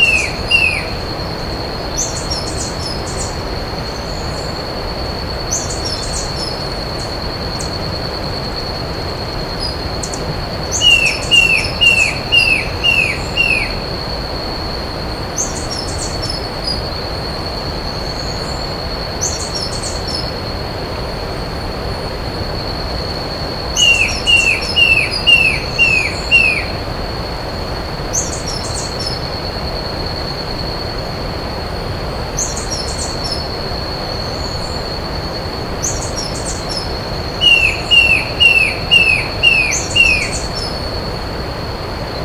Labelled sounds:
Blue-lored Antbird (Percnostola immaculata)